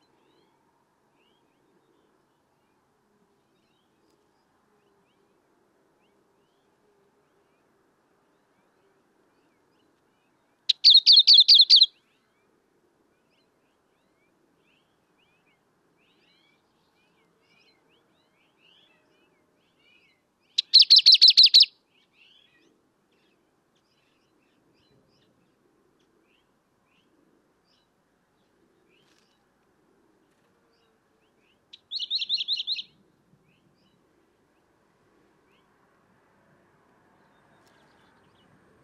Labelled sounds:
Sulphur-bellied Warbler (Phylloscopus griseolus)
- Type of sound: song